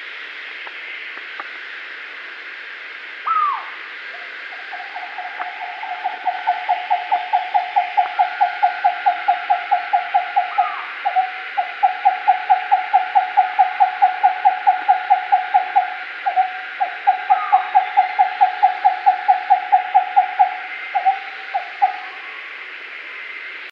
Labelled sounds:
Mountain Barbet (Psilopogon monticola)
- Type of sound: song